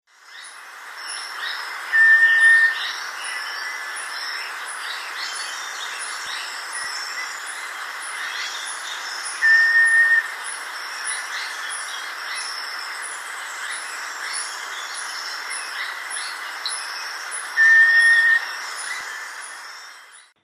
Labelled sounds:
Black Solitaire (Entomodestes coracinus)
- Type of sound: song
- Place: Carchi: Chilma Alto, Ecuador
- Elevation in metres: 2235
- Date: 2002-02-20 06:45